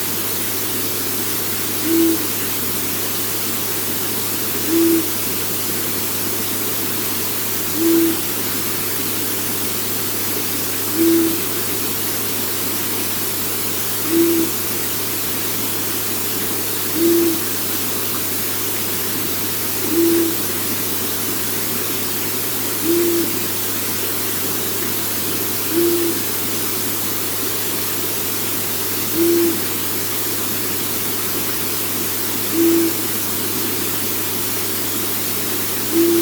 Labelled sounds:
Long-eared Owl (Asio otus)
- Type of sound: song